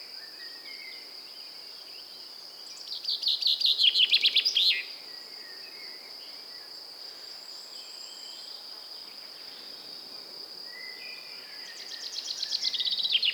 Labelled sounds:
Common Chaffinch (Fringilla coelebs)
- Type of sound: song